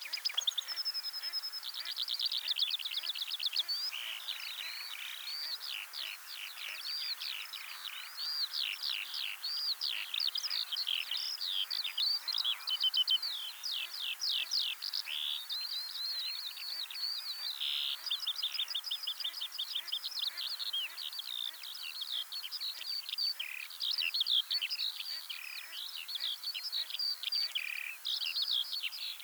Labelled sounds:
Eurasian Skylark (Alauda arvensis)
- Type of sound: song
- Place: Feldmark am Egelsee (near Hofstetten), Landsberg/Lech, Oberbayern, Bayern, Germany
- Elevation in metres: 650
- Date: 2015-04-12 09:27
- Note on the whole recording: these skylarks sing together near by near in the sky a very fine morning concert